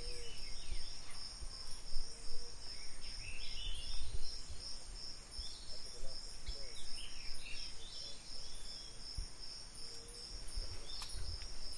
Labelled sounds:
Purple Honeycreeper (Cyanerpes caeruleus)
- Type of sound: call